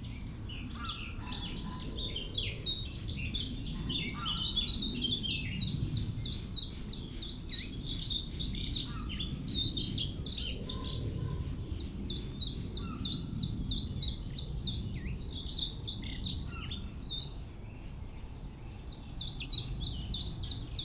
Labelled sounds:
Common Chiffchaff (Phylloscopus collybita)
- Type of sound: song